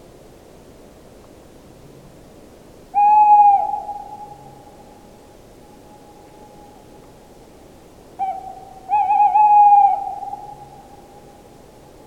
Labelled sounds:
Tawny Owl (Strix aluco)